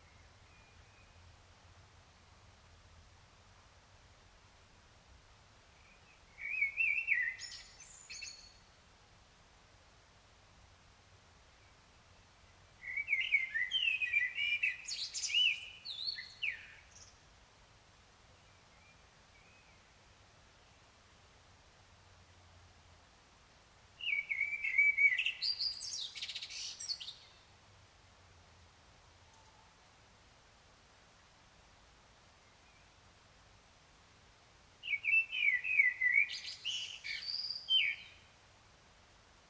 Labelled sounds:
Common Blackbird (Turdus merula)
- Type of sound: song